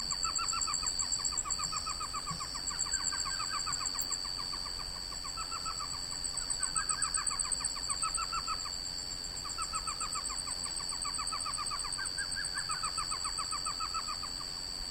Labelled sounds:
Elf Owl (Micrathene whitneyi)
- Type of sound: song
- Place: canyon del sabino Santa María Tecomavaca, Santa María Tecomavaca, Oaxaca, Mexico
- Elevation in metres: 650
- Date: 2016-05-21 21:00